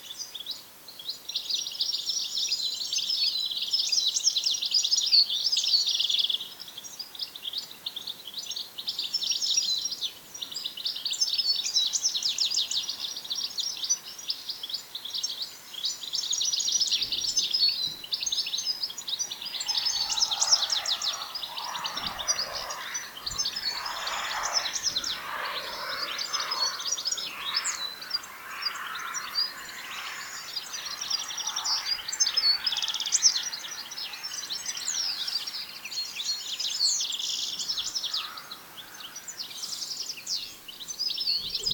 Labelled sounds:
European Goldfinch (Carduelis carduelis)
- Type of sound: song